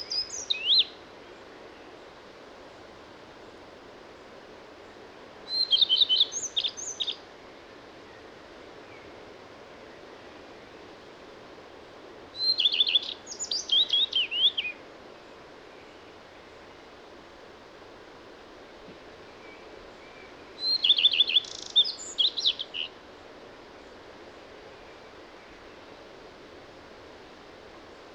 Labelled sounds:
Common Redstart (Phoenicurus phoenicurus)
- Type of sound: song